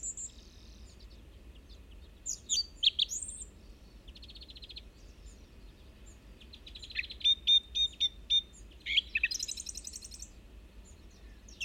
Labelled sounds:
Song Thrush (Turdus philomelos)
- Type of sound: song